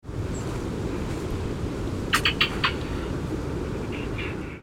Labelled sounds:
Ring Ouzel (Turdus torquatus)
- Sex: female
- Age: juvenile
- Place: Sønderho, Fanø, Region of Southern Denmark, Denmark
- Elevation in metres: 0
- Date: 2019-10-12 10:00